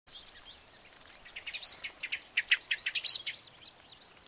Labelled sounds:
Common Blackbird (Turdus merula)
- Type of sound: flight call
- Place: refugio de la serpiente, estepa, Sevilla, Andalucía, Spain
- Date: 2015-12-21